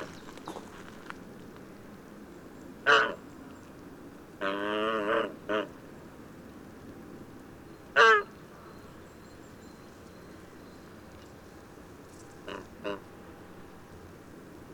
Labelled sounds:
Greylag Goose (Anser anser)
- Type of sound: call